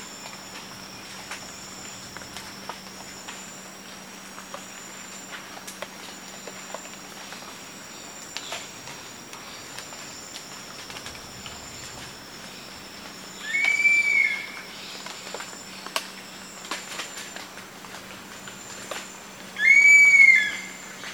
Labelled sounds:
Plumbeous Hawk (Cryptoleucopteryx plumbea)